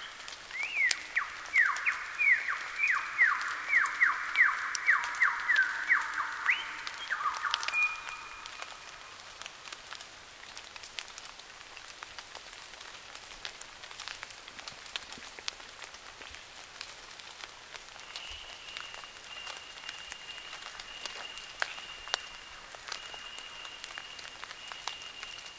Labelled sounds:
Superb Lyrebird (Menura novaehollandiae)
- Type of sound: song